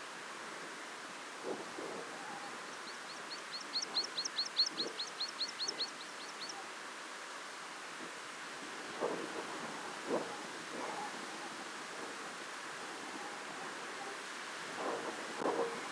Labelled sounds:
Meadow Pipit (Anthus pratensis)